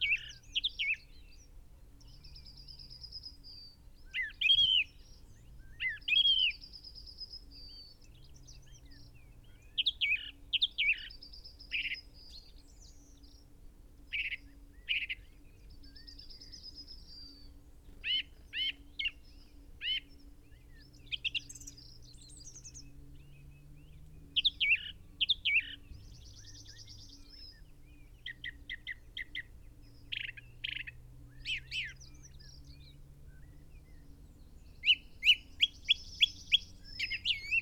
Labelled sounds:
Song Thrush (Turdus philomelos)
- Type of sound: song